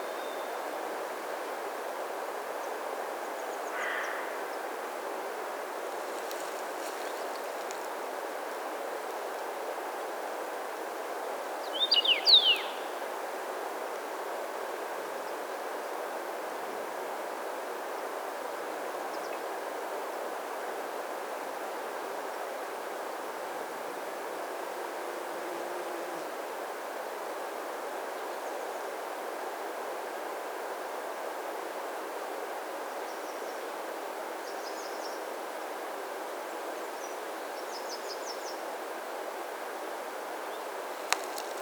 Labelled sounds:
Common Rosefinch (Carpodacus erythrinus)
- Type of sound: song